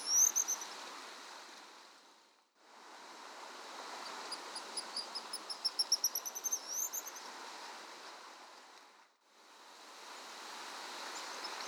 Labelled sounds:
Pigeon Guillemot (Cepphus columba)